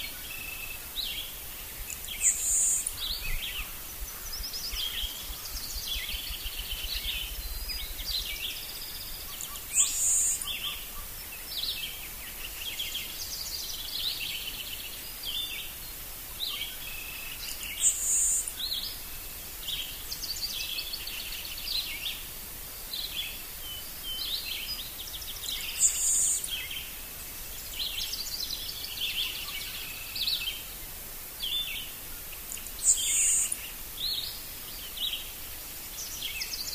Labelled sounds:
Red-eyed Vireo (Vireo olivaceus)
- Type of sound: song